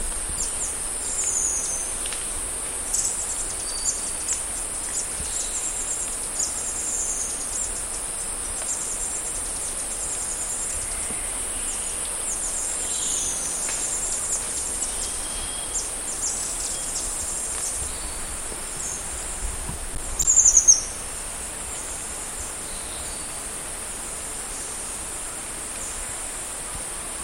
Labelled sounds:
Pygmy Bushtit (Aegithalos exilis)
- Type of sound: call, song
- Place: Cibodas Botanical Gardens, Java, Indonesia
- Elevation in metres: 1100
- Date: 2014-10-02 10:30
- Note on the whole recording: Foraging group